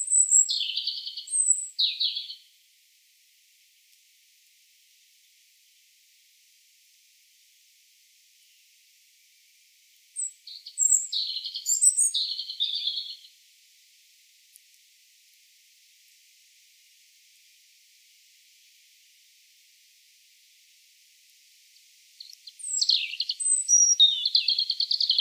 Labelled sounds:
European Robin (Erithacus rubecula)
- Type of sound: song